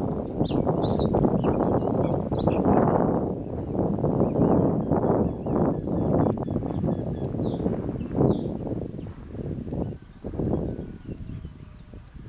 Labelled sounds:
Bluethroat (Luscinia svecica)
- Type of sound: song